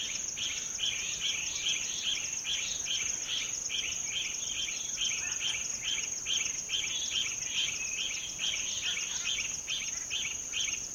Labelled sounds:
Yellow-breasted Apalis (Apalis flavida)
- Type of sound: song
- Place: Lusaka East Forest Reserve, Zambia
- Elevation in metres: 1300
- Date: 2014-12-24 07:00